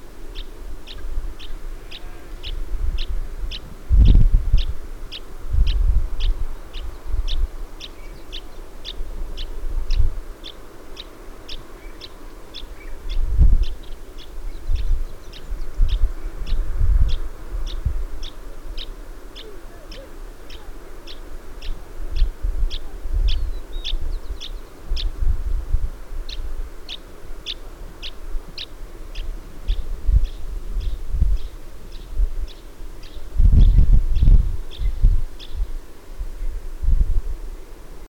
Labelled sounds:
Jalca Tapaculo (Scytalopus frankeae)
- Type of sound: song